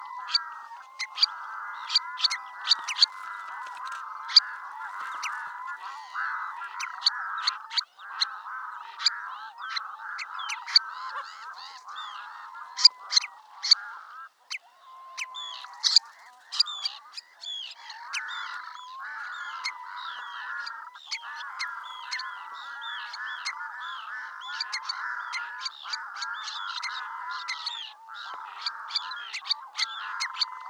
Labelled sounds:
Red-throated Loon (Gavia stellata)
- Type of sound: alarm call, call, song
- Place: Reykhólar, Westfjords Region, Iceland
- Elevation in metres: 10
- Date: 2018-07-19 05:00